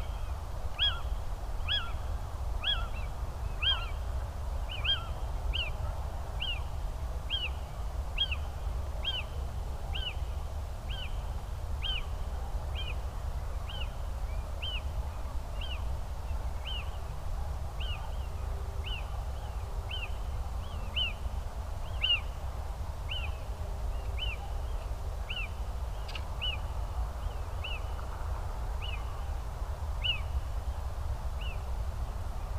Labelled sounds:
Little Owl (Athene noctua)
- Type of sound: call